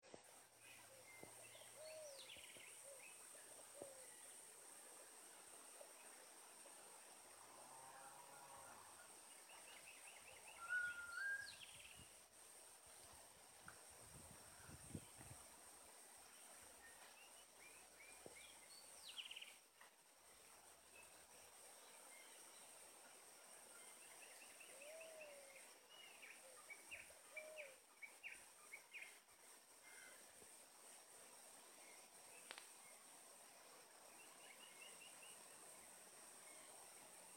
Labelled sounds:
Thicket Tinamou (Crypturellus cinnamomeus)
- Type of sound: song
- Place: San Luis Acatlán, Guerrero, Mexico
- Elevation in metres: 360
- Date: 2018-08-24 17:30